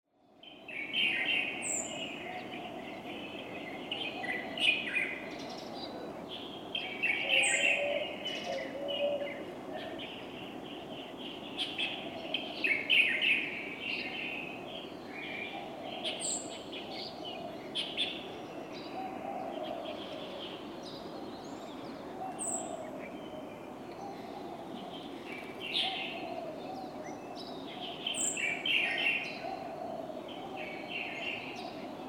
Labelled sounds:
Pale Thrush (Turdus pallidus)
- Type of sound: call
- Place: Tianlin Community, Shanghai, China
- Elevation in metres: 10
- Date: 2022-03-11 06:00